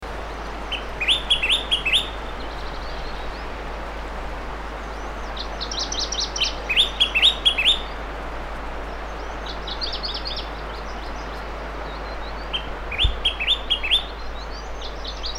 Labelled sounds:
Collared Finchbill (Spizixos semitorques)
- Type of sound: song
- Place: Foping Nature Reserve, Qinling Mountains, Shaanxi, China
- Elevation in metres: 1500
- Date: 2012-05-20 08:00
- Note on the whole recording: Clearing around the research station. Small trees and scrub. Same bird as on XC110283